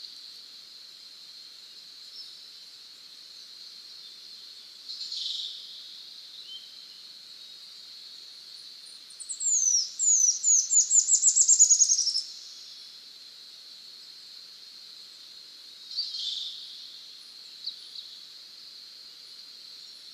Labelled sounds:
Montane Woodcreeper (Lepidocolaptes lacrymiger)